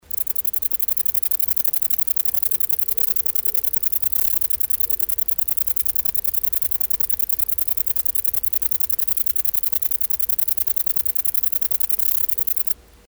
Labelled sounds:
Speckled Sardinian Bush-cricket (Rhacocleis maculipedes)
- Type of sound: song
- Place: Sardinia, Provincia di Nuoro, Sardegna, Italy
- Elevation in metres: 850
- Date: 1999-08-17 00:30